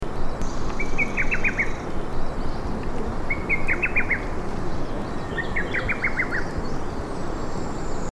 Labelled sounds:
Lesser Cuckoo (Cuculus poliocephalus)
- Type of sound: song
- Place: Wolong-Balangshan Rd, tunnel area, Sichuan, China
- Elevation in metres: 3000
- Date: 2012-06-02 09:00
- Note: Part of song series. Identified by song, not seen